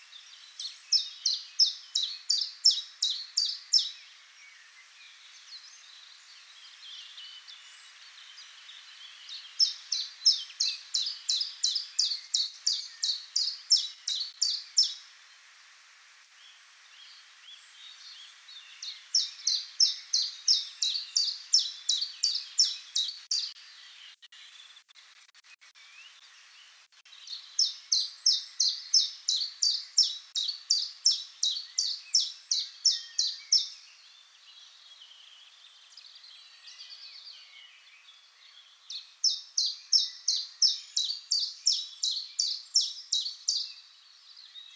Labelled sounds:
Common Chiffchaff (Phylloscopus collybita)
- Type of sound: song
- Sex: male
- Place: Plélan-le-Grand, Ille-et-Vilaine, Bretagne, France
- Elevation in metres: 110
- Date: 2021-04-29 10:00
- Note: Recorded with Tascam DR05X and Dodotronic parabole